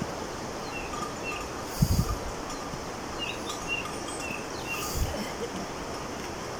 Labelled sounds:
Ring Ouzel (Turdus torquatus)
- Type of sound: song
- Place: Brekkefossen Trailhead (near Flåm), Aurland, Vestland, Norway
- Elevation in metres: 10
- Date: 2019-05-20 10:24
- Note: I found 2 old recordings from my trip to Norway, all other recordings are sadly lost when my laptop crashed earlier this year. believe this is turdus torquatus, but not certain. in bushes going uphill